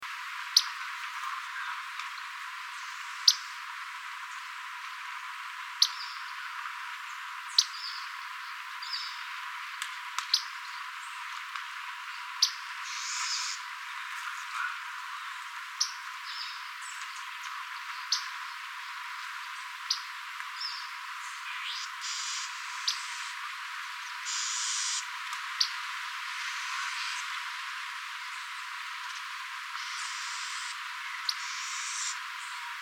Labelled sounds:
Snowy-throated Kingbird (Tyrannus niveigularis)
- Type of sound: call
- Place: Pichincha, Ecuador
- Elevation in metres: 170
- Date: 2014-07-02 11:30